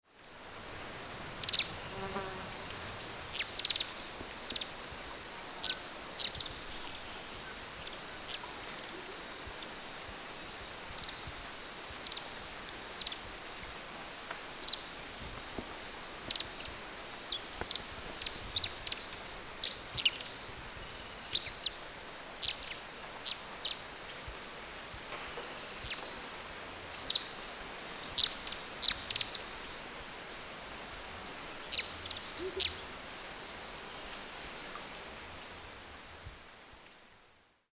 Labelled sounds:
White-banded Swallow (Atticora fasciata)
- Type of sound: song
- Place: Maripasoula, Grand Inini, French Guiana
- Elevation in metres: 90
- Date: 2011-10-01
- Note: late afternoon above the quiet creek